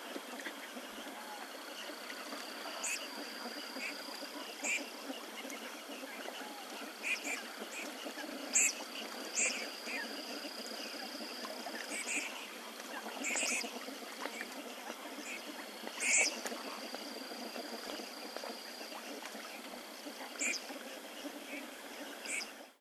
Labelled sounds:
Red-crested Pochard (Netta rufina)
- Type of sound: call